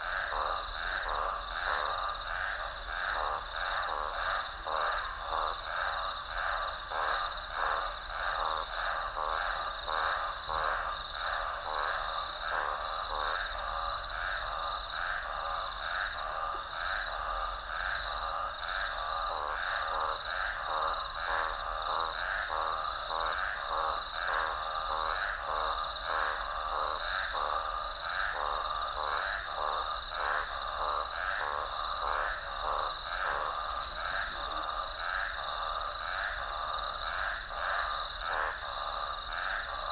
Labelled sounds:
Garman's Toad (Sclerophrys garmani)
- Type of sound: advertisement call